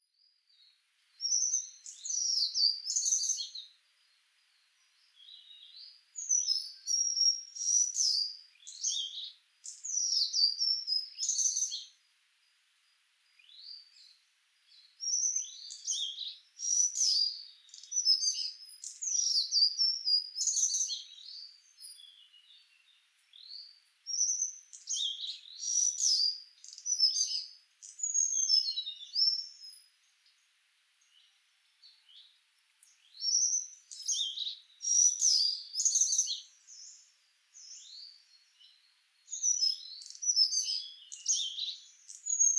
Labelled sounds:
White-gorgeted Flycatcher (Anthipes monileger)
- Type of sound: song
- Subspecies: leucops
- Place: Tad Fane, Paksong KM38, Champasak, Laos
- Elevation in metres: 950
- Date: 2022-02-01 06:30
- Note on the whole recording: Same as XC700626, after playback of own song